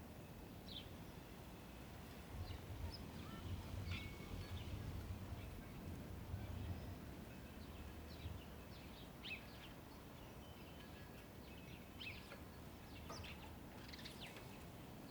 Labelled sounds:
House Sparrow (Passer domesticus)
- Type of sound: call